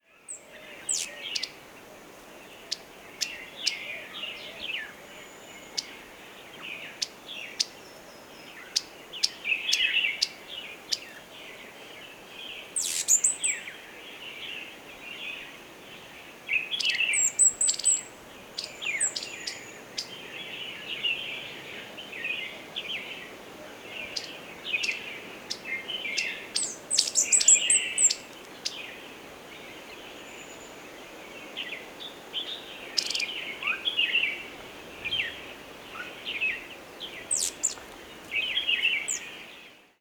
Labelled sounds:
Mauritius Fody (Foudia rubra)
- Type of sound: call
- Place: Alexandra Falls Car Park, Black River Gorges National Park, Savanne District, Mauritius
- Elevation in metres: 650
- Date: 2017-10-04 16:20